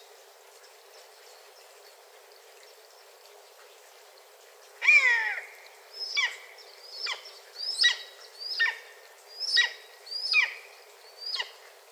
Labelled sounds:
Common Buzzard (Buteo buteo)